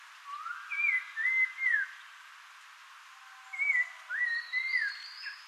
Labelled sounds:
Abbott's Babbler (Malacocincla abbotti)
- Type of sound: song
- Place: Sri Phang-nga National Park, Khuraburi, Thailand
- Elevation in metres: 360
- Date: 2015-02-03 08:00